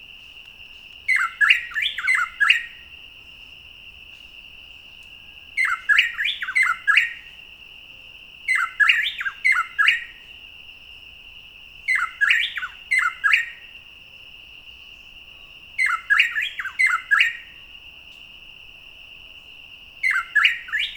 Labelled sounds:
Rosy Thrush-tanager (Rhodinocichla rosea)
- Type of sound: song